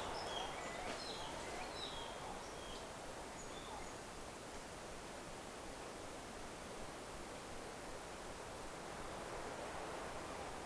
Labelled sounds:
Grey-faced Petrel (Pterodroma gouldi)
- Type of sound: flight call